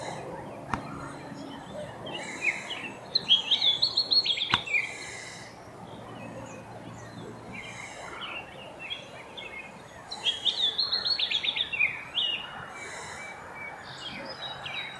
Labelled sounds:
Baltimore Oriole (Icterus galbula)
- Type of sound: song
- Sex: male
- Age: adult
- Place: Tanager Meadow Reservable Shelter (near Harrison), Hamilton County, Ohio, United States
- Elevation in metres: 160
- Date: 2023-04-25 08:58
- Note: Male calling from deciduous trees in semi-open area near stream